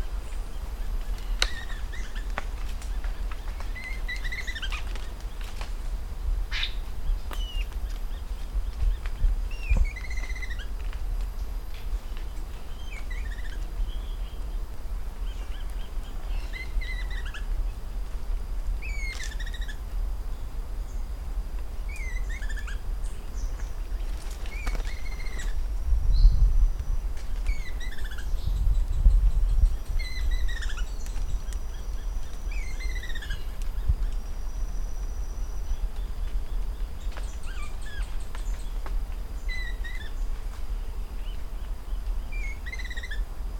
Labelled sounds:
Olive-backed Woodcreeper (Xiphorhynchus triangularis)
- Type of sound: song